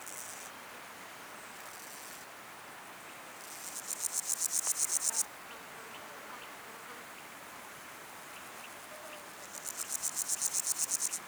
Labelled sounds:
Meadow Grasshopper (Pseudochorthippus parallelus)
- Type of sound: calling song